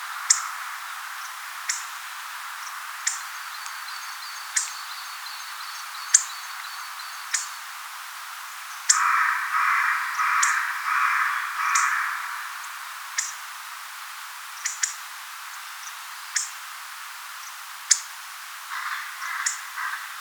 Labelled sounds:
Hawfinch (Coccothraustes coccothraustes)
- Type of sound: call
- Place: Rechka Mishiha village at Baikal Ringing Station, Tankhoy, Irkutsk, Russian Federation
- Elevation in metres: 461
- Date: 2018-05-26 06:40